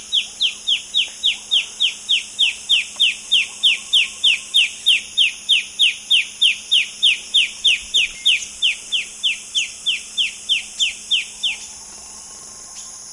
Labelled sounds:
Little Spiderhunter (Arachnothera longirostra)
- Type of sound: song
- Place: Borneo Rainforest Lodge, Danum Valley, Sabah, Borneo, Malaysia
- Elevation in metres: 170
- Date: 2015-01-15 11:00